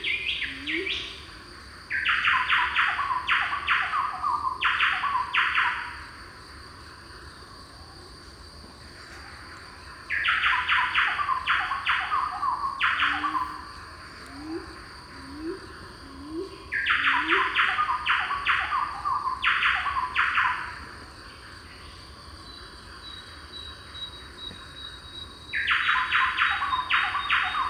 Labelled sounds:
Chowchilla (Orthonyx spaldingii)
- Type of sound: song